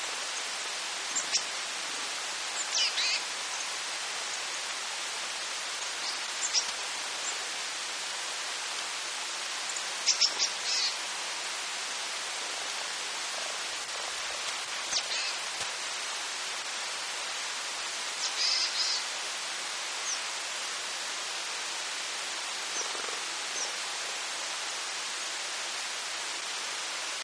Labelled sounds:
Boreal Chickadee (Poecile hudsonicus)
- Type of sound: call